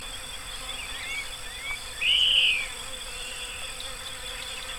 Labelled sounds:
Yellow-bellied Elaenia (Elaenia flavogaster)